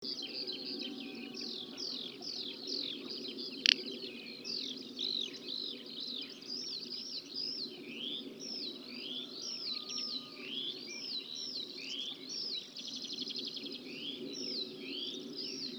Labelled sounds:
Little Bustard (Tetrax tetrax)
- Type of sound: song
- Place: Istres, Bouches-du-Rhone, Provence-Alpes-Côte d'Azur, France
- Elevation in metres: 20
- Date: 2010-04-30 07:30